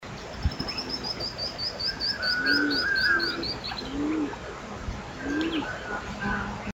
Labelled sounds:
Band-tailed Pigeon (Patagioenas fasciata)
- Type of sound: call
- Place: El Porongo - RVS Laquipampa, Peru
- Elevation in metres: 2100
- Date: 2010-11-12 7:20